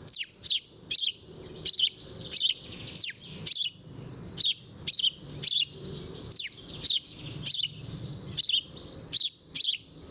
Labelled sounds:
House Sparrow (Passer domesticus)